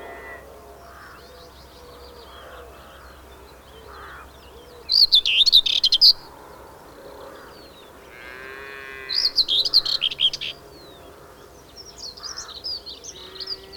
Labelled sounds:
Common Whitethroat (Curruca communis)
- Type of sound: song